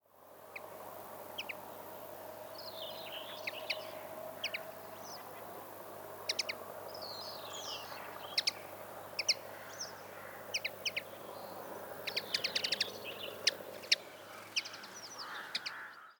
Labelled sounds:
Common Linnet (Linaria cannabina)
- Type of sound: call, flight call
- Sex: male
- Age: adult
- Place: Gmina Goniądz (near Wroceń), Powiat moniecki, Podlaskie, Poland
- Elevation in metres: 120
- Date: 2021-07-12 06:20